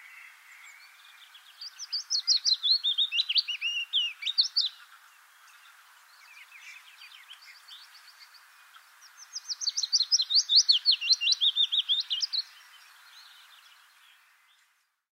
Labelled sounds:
Willow Warbler (Phylloscopus trochilus)
- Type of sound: song